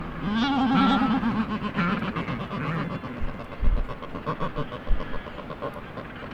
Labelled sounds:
Black-browed Albatross (Thalassarche melanophris)
- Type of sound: alarm call, call, song
- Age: adult
- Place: Sourcil Noir, France
- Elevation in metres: 60
- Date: 2022-12-12 10:00